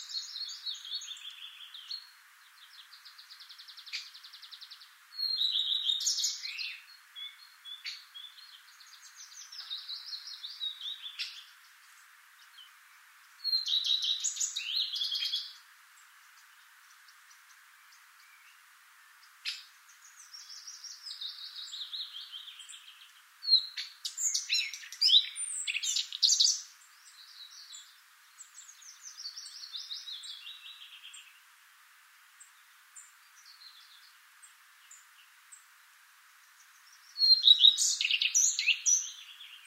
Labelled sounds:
Common Redstart (Phoenicurus phoenicurus)
- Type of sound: song